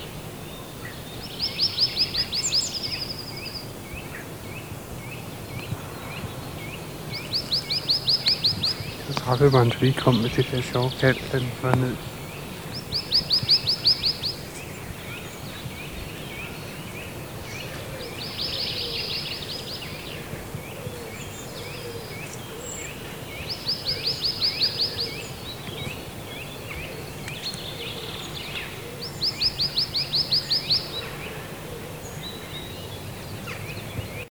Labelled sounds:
Marsh Tit (Poecile palustris)
- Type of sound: song